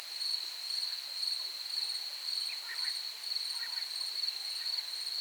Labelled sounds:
Common Quail (Coturnix coturnix)
- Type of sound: nocturnal flight call
- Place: Beaumont-lès-Valence, Drôme, Auvergne-Rhône-Alpes, France
- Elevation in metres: 150
- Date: 2020-04-25 23:36
- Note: High pass filter (1700 / 12dB) - certainly night migration